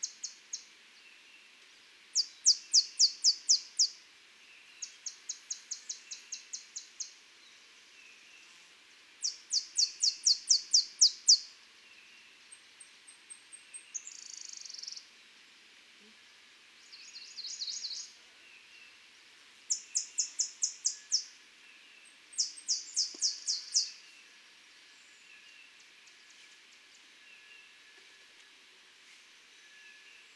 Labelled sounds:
Gansu Leaf Warbler (Phylloscopus kansuensis)